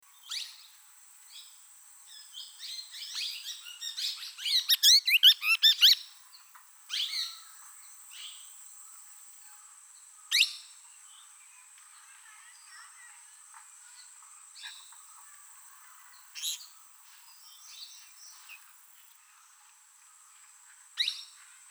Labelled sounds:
Plum-headed Parakeet (Psittacula cyanocephala)
- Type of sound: call
- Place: Aldona, North Goa, Goa, India
- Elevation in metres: 0
- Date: 2012-09-12 18:05